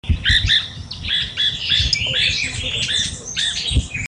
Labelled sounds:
Golden-olive Woodpecker (Colaptes rubiginosus)
- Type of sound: call
- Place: Bosque de Pómac, north of Chiclayo, Lambayeque, Peru
- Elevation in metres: 70
- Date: 2007-04-14 8:00